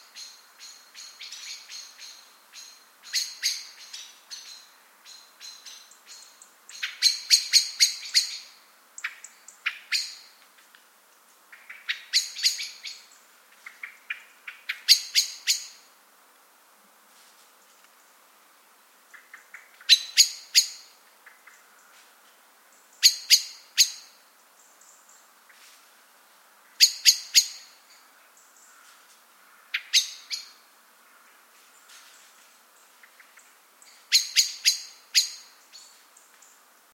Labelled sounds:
Common Blackbird (Turdus merula)
- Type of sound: call